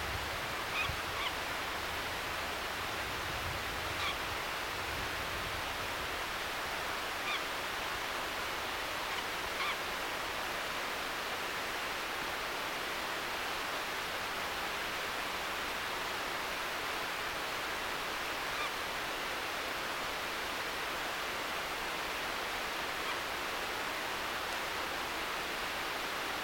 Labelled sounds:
Fuertes's Parrot (Hapalopsittaca fuertesi)
- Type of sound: flight call